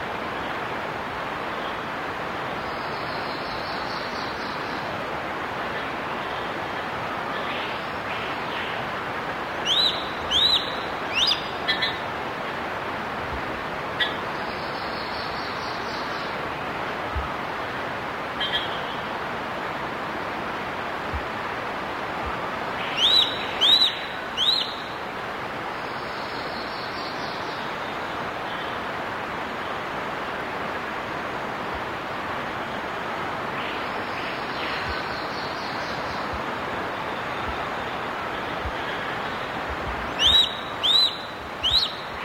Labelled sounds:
White Hawk (Pseudastur albicollis)
- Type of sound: call